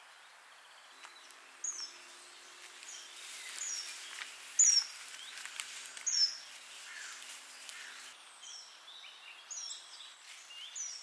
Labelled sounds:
Common Kingfisher (Alcedo atthis)
- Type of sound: call, flight call
- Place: Flumenthal, Lebern, Solothurn, Switzerland
- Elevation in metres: 440
- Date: 2015-06-05 07:27